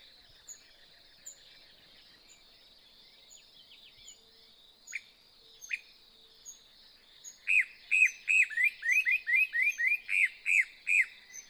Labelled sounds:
Brown-crested Flycatcher (Myiarchus tyrannulus)